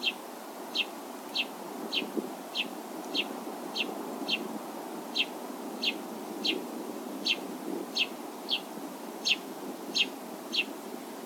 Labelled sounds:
Eurasian Tree Sparrow (Passer montanus)